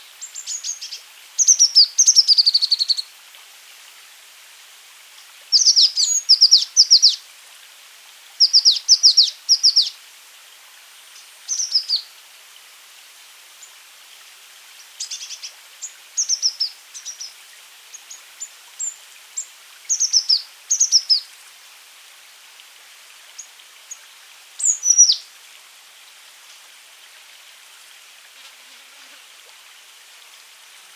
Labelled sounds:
Azure Tit (Cyanistes cyanus)
- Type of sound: call